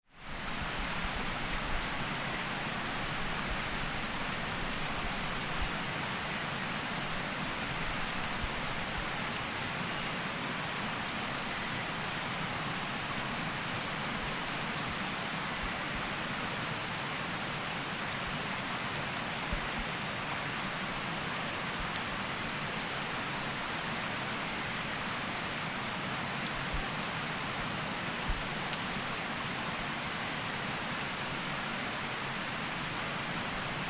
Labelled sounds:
Brown-capped Whitestart (Myioborus brunniceps)
- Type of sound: song
- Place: Bosque Siberia, Santa Cruz, Bolivia
- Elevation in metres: 2600
- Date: 2014-07-10 11:45
- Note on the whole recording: Source of this high-pitched ascending trill was not seen at the time of the recording. Coming from lush cloudforest. Violet-fronted Starfrontlet flight call at 0:39